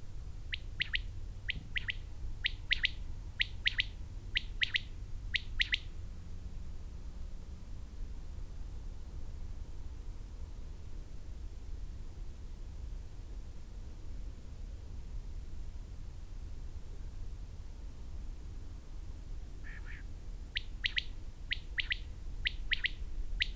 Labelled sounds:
Common Quail (Coturnix coturnix)
- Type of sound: song